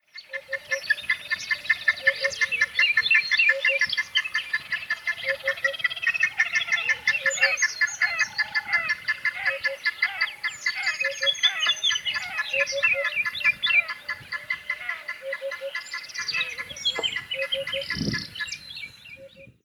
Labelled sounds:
African Hoopoe (Upupa africana)
- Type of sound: call
- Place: City of Matlosana, Southern DC, North West, South Africa
- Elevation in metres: 1400
- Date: 2019-11-09 06:30